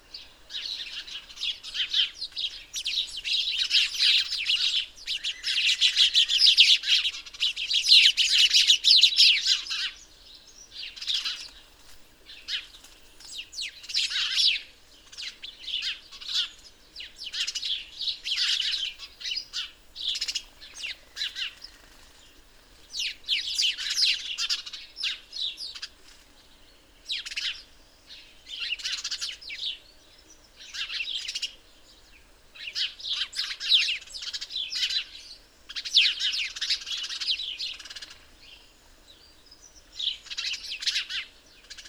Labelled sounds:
House Sparrow (Passer domesticus)
- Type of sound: call, song
- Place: Saint-Servant, Morbihan, Bretagne, France
- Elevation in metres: 40
- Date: 2019-12-27 10:07